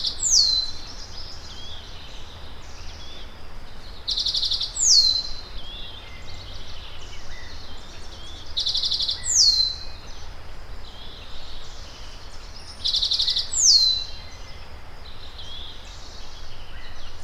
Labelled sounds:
Spotted Towhee (Pipilo maculatus)
- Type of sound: song